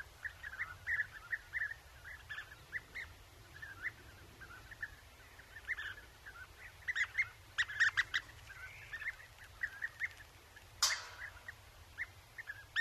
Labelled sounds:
European Bee-eater (Merops apiaster)